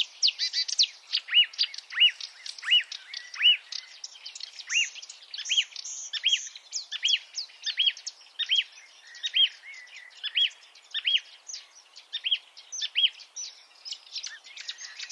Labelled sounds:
Marsh Warbler (Acrocephalus palustris)
- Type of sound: song